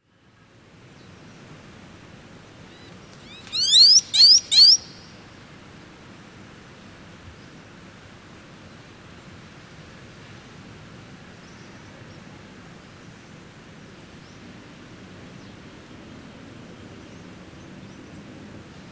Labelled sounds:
Great-tailed Grackle (Quiscalus mexicanus)